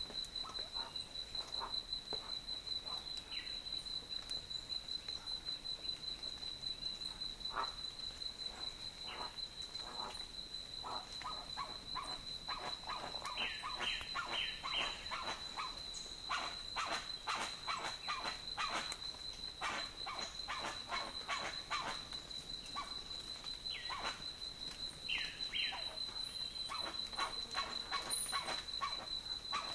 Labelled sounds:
Andean Guan (Penelope montagnii)
- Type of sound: song
- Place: Urpuma, Sandillani, PNN Cotapata, La Paz, Bolivia
- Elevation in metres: 1950
- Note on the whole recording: Note: bear with this recording, it gets better and better (louder) over time